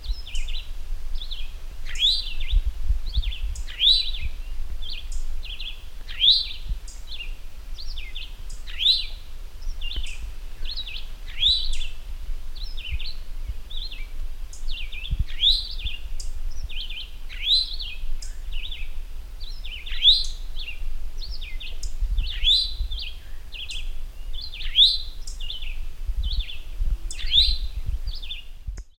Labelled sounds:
Eastern Towhee (Pipilo erythrophthalmus)
- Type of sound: call